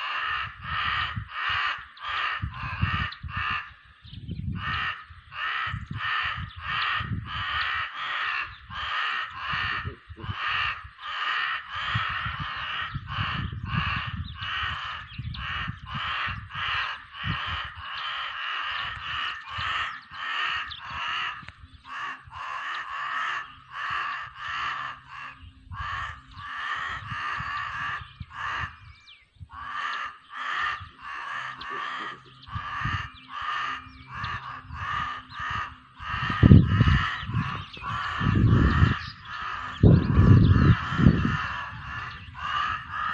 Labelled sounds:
Cape Crow (Corvus capensis)
- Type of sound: call